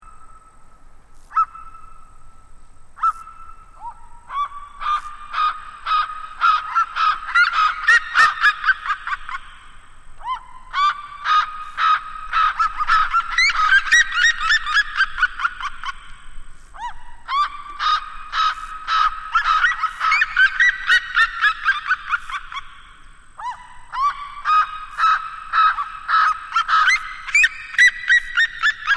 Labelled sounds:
Red-legged Seriema (Cariama cristata)
- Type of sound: duet, song
- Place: Rivera Department, Uruguay
- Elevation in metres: 180
- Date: 2012-04-02 09:00
- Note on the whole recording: One of the birds flew across the road in front of my car and landed 100m away from me in a pasture. It started calling, and the second bird responded from a eucalyptus forest on the opposite side of the road. The second bird remained unseen. A sunny morning, warm, upper 20 degr C